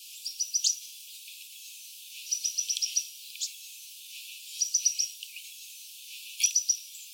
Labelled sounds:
Green-tailed Sunbird (Aethopyga nipalensis)
- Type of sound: call
- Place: Tambon Ban Luang, Amphoe Chom Thong, Chang Wat Chiang Mai, Thailand
- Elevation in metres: 2600
- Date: 2017-01-24 12:00
- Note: Ang ka nature trail, top of Doi Inthanon. This second series of calls found a few seconds later in the same record that the one from which XC367210 is extracted reinforces me in the idea that it is well Green-tailed Sunbird (Aethopyga nipalensis). A doubt remains with regard to another species: Mrs. Gould's Sunbird (Aethopyga gouldiae). Bernard